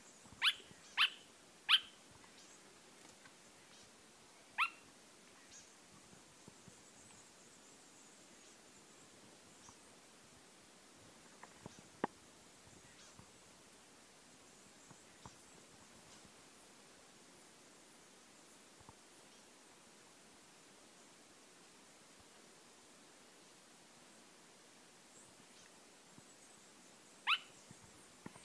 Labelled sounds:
Blackish Tapaculo (Scytalopus latrans)
- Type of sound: song